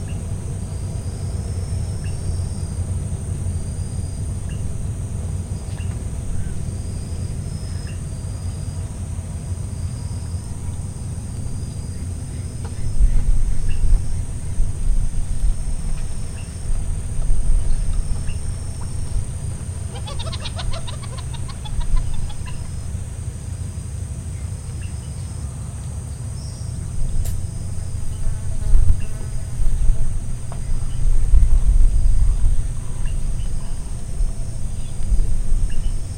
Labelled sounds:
Wattled Jacana (Jacana jacana)
- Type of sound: song